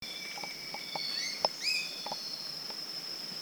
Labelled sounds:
Bright-rumped Attila (Attila spadiceus)
- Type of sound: call
- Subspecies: uropygiatus
- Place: Santa Cruz Cabrália, Bahia, Brazil
- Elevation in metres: 130
- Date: 2013-05-11 06:30
- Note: FCF0971 - Fonoteca Casa da Floresta